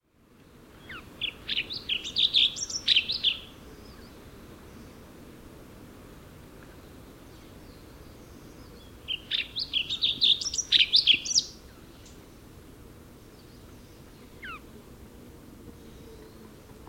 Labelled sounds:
Orange-bellied Leafbird (Chloropsis hardwickii)
- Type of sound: song
- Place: Doi Ang Khang, North Western Thailand, Thailand
- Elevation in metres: 1400
- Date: 2011-12-16 06:00